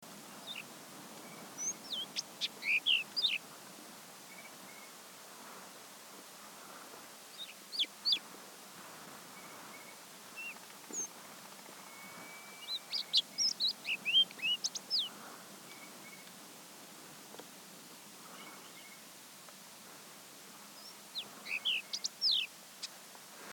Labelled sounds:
Sabota Lark (Calendulauda sabota)
- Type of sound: song
- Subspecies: bradfieldi
- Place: Karoo National Park, South Africa
- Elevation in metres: 1000
- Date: 2013-01-25 08:30